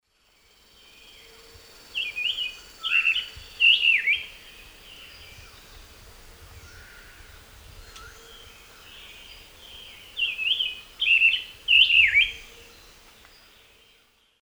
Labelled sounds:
Plumbeous-backed Thrush (Turdus reevei)
- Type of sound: song
- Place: Loja: Macará-Zapotillo road, Ecuador
- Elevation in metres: 425